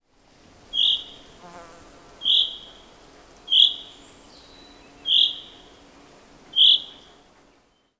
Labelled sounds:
Common Chaffinch (Fringilla coelebs)
- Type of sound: rain call
- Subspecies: coelebs
- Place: Les Bessons, Lozère, Languedoc-Roussillon Midi-Pyrénées, France
- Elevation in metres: 1200
- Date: 2016-06-05 13:45